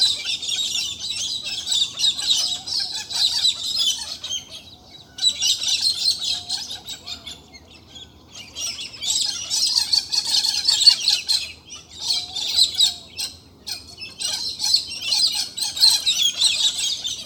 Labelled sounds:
Galah (Eolophus roseicapilla)
- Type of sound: call